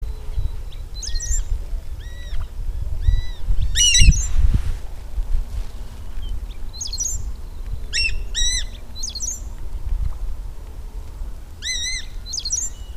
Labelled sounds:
Long-winged Harrier (Circus buffoni)
- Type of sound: alarm call, call
- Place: Quitéria, Rio Grande, Rio Grande do Sul, Brazil
- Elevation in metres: 0
- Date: 2023-10-22 11:14